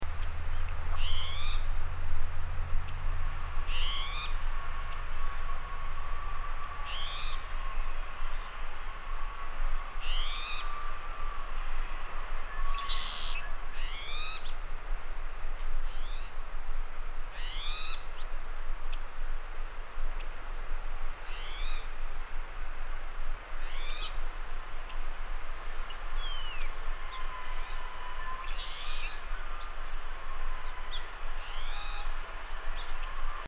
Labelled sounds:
Spotted Towhee (Pipilo maculatus)
- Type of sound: Recorded on a Marantz PMD661 recorder using a Sennheiser ME66 microphone. playback-used:no